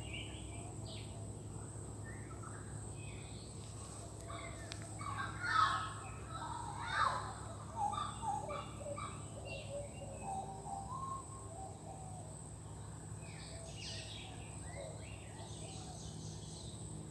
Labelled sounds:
Orange-footed Scrubfowl (Megapodius reinwardt)
- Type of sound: call